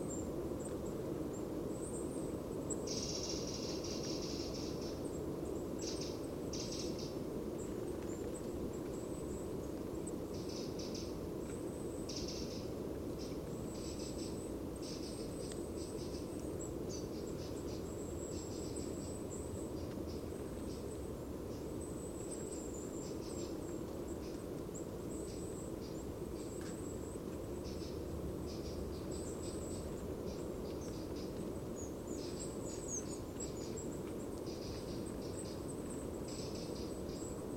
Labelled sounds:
Common Firecrest (Regulus ignicapilla)
- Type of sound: call